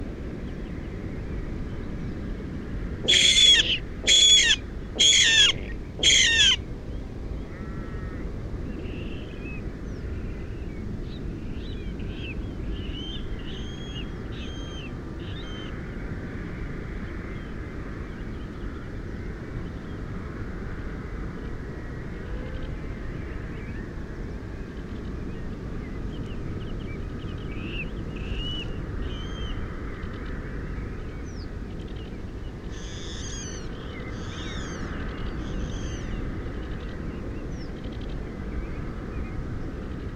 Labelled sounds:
Water Rail (Rallus aquaticus)
- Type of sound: call, song
- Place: Ireland (near Tacumshane), Wexford, County Wexford, Ireland
- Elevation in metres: 10
- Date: 2021-06-11 22:00